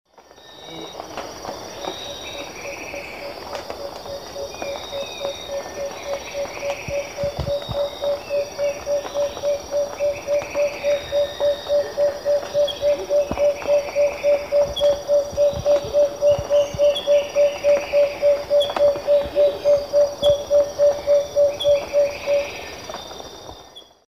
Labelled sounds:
Tawny-bellied Screech Owl (Megascops watsonii)
- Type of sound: song
- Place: Pastaza: Kapawi area, Ecuador
- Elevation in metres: 250